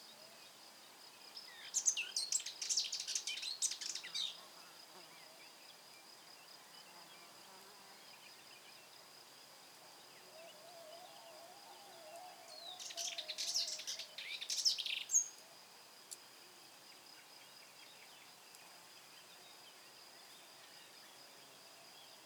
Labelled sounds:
Eastern Subalpine Warbler (Curruca cantillans)